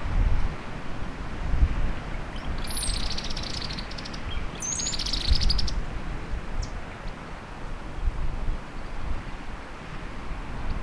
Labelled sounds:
Brown-headed Cowbird (Molothrus ater)